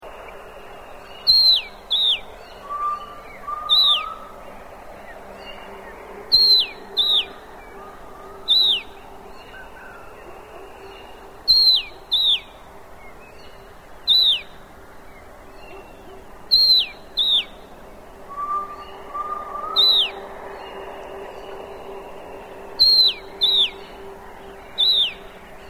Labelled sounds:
Rufous Casiornis (Casiornis rufus)
- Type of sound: song
- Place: Botanical garden of Santa Cruz, Santa Cruz, Bolivia
- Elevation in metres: 350
- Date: 1995-09-22 5:45
- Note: At dawn. Traffic noise